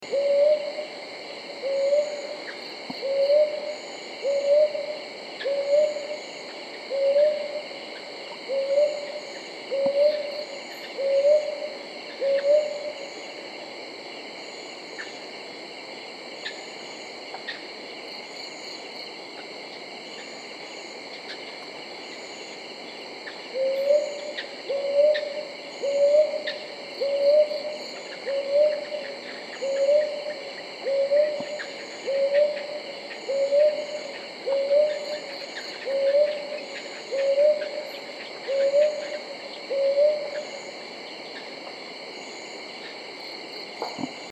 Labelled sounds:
Brown Hawk-Owl (Ninox scutulata)
- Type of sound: song
- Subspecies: hirsuta
- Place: Thattekad--The Hornbill Camp, Ernakulam County, Kerala, India
- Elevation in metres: 40
- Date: 2016-02-02 02:48